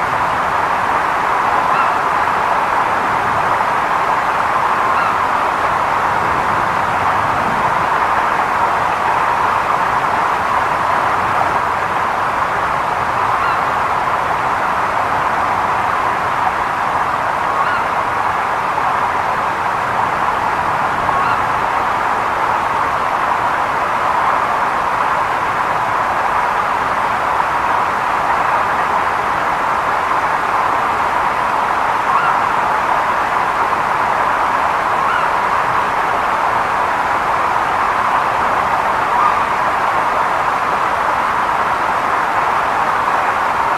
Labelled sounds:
Tawny Owl (Strix aluco)